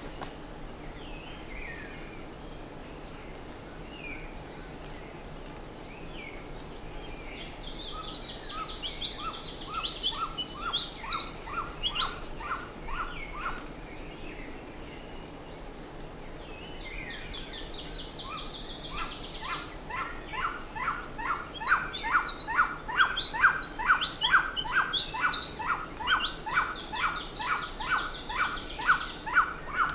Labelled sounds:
Andean Guan (Penelope montagnii)
- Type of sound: call